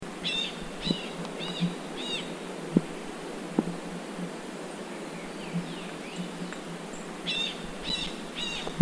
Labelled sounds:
Yellow-headed Caracara (Milvago chimachima)
- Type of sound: flight call
- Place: Monte Alegre, Telêmaco Borba, Paraná, Brazil
- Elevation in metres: 850
- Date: 2011-10-14 07:30
- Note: FNJV 29455 - Casa da Floresta